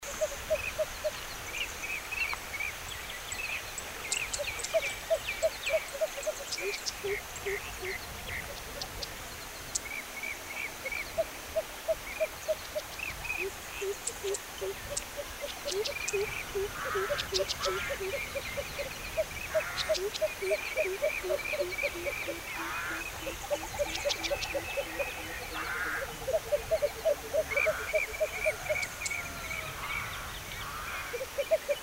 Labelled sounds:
Malagasy Coucal (Centropus toulou)
- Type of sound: call, song
- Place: Isalo National Park, Isalo, Madagascar
- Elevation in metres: 800
- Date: 2013-11-09 07:00